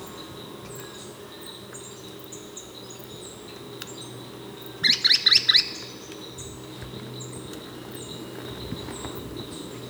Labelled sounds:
Sulphur-bellied Tyrannulet (Mecocerculus minor)
- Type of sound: song
- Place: ECOAN Lodge, Abra Patricia, Peru
- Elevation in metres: 2300
- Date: 2022-11-14 17:00